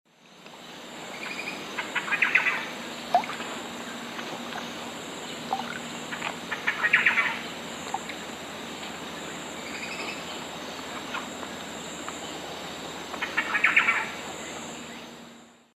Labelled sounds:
Velvet-fronted Grackle (Lampropsar tanagrinus)
- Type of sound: call, song
- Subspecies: tanagrinus
- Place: Sucumbíos: 'La Selva Jungle Lodge', n bank Río Napo, Ecuador
- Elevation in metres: 220